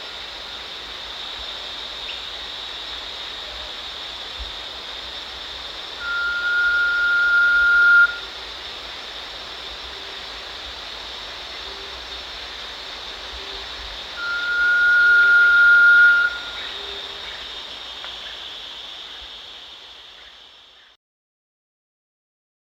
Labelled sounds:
Blue-banded Pitta (Erythropitta arquata)
- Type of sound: song